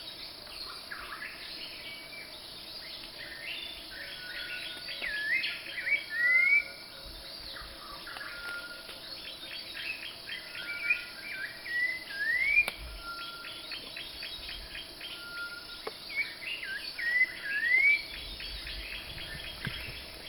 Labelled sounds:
Tanzanian Illadopsis (Illadopsis distans)